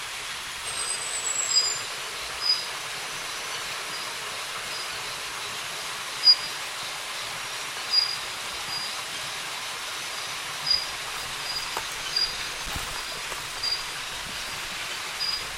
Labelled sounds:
Slaty-backed Forktail (Enicurus schistaceus)
- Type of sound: call
- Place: Fraser's Hill, Pahang, Malaysia
- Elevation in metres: 1200
- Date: 2014-07-28 15:30